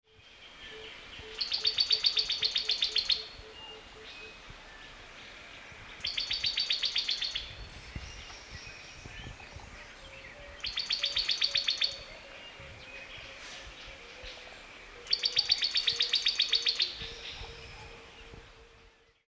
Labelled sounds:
Grey-backed Camaroptera (Camaroptera brevicaudata)
- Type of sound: call
- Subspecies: griseigula
- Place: Gwassi Hills, Kenya
- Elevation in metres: 1900
- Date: 2014-11-02 08:50